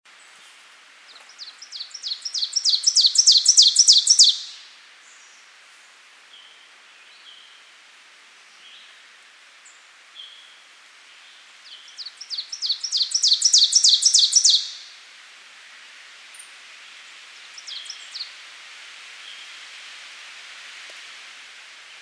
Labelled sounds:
Ovenbird (Seiurus aurocapilla)
- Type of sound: song
- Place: Theodore A Parker III Natural Area, Lancaster Co, PA, United States
- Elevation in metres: 160
- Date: 2012-05-08 12:05
- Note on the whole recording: Response to playback from same male as in XC101423, perched up about 4m in witch hazel. Tends to sit more vertically when singing. As it switched perches agitatedly at start of cut, it called in flight